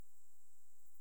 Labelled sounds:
Dark Bush-cricket (Pholidoptera griseoaptera)
- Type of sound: calling song
- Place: Vaals, Vijlen, Groenenweg, Netherlands
- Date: 2017-09-17 00:00